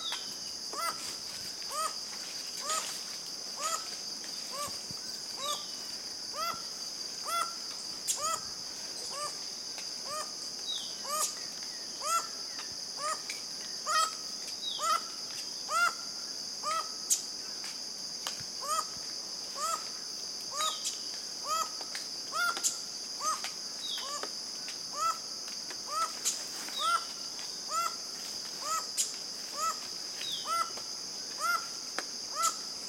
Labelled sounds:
Chestnut-tipped Toucanet (Aulacorhynchus derbianus)
- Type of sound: song